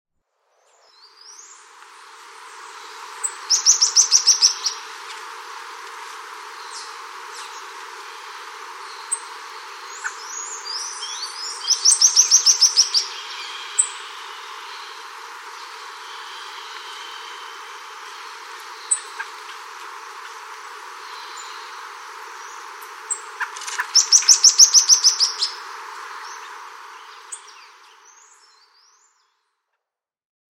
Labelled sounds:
Streaked Xenops (Xenops rutilans)
- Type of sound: song
- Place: Parque Anhanguera, São Paulo - SP, Brazil
- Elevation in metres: 760
- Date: 2010-08-13 07:40
- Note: couple foraging on the canopy Eucalyptus sp